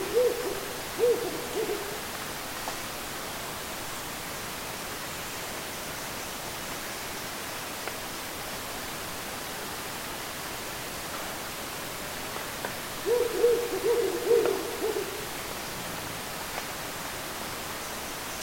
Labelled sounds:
African Wood Owl (Strix woodfordii)
- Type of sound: call